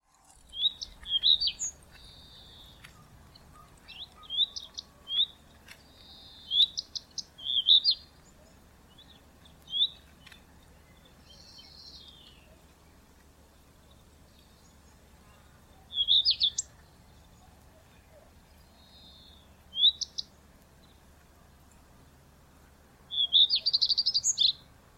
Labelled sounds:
Common Redstart (Phoenicurus phoenicurus)
- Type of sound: alarm call, call, song
- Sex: male
- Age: adult
- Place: Handschuhsheimer Feld, (near Heidelberg), Baden-Württemberg, Germany
- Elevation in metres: 110
- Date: 2023-04-26 15:40